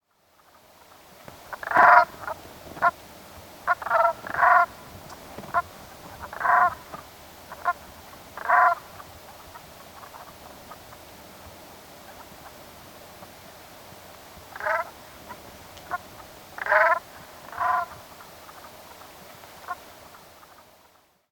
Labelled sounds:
Brant Goose (Branta bernicla)
- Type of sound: flight call
- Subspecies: hrota
- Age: adult
- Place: Nationalpark Thy, visitor centre Svaneholmhus (near Vestervig), Thisted Municipality, North Denmark Region, Denmark
- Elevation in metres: 0
- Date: 2021-01-02 12:12